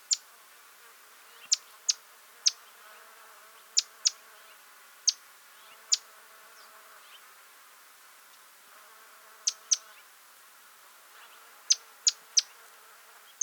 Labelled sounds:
Verdin (Auriparus flaviceps)
- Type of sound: call